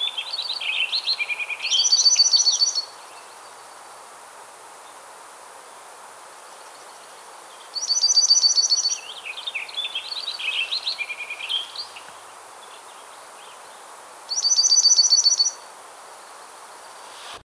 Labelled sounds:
Dark-eyed Junco (Junco hyemalis)
- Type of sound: song